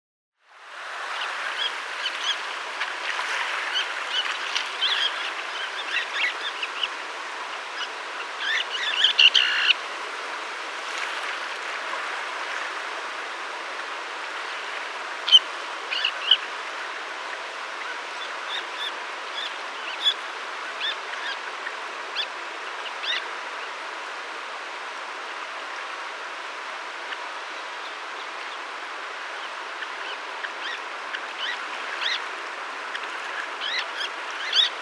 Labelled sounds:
Surfbird (Calidris virgata)
- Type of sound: call
- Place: north jetty, Mission Beach, San Diego County, California, United States
- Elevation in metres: 0
- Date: 2013-04-01 08:27
- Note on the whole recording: on jetty by ocean